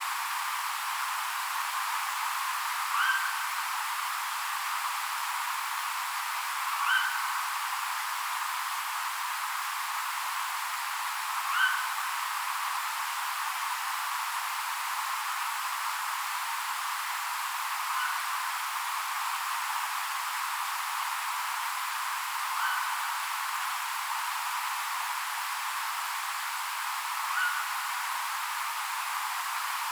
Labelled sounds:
Tawny Owl (Strix aluco)
- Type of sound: call
- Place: Siebentischwald, Augsburg, Bavarian Swabia, Bavaria, Germany
- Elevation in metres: 500
- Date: 2015-02-18 05:00
- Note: 'call female' -- in mixed forest -- sound was trapped